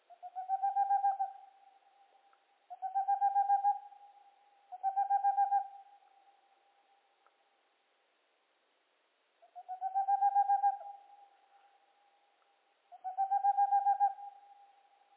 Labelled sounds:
Boreal Owl (Aegolius funereus)
- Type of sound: song
- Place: Stolowe Mts. National Park, Kłodzko County, Lower Silesian Voivodeship, Poland
- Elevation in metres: 700
- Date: 2020-04-02 19:00